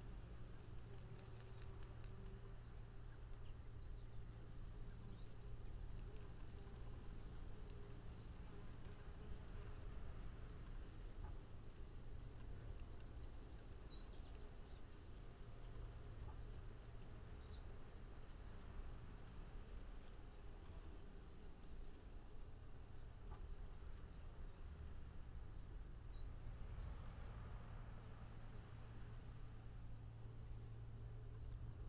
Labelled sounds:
Eurasian Wren (Troglodytes troglodytes)
- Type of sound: subsong